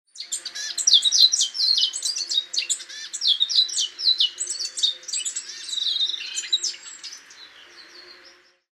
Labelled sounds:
Heuglin's White-eye (Zosterops poliogastrus)
- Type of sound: song
- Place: Ghion park, Addis Ababa, Ethiopia
- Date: 2015-11-29 10:00
- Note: ID certainty 60%. Birds seen, but not seen singing